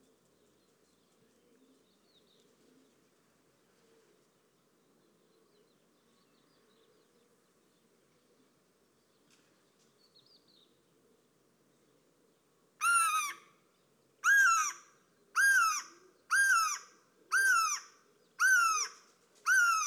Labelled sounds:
Great Spotted Cuckoo (Clamator glandarius)
- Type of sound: song